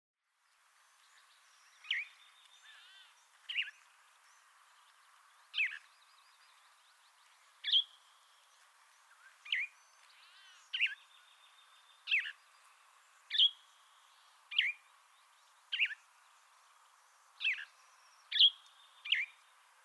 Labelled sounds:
Grey Vireo (Vireo vicinior)
- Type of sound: song
- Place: Kitchen Creek Rd, south section, Cleveland National Forest, San Diego County, California, United States
- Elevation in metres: 1300
- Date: 2013-04-07 09:32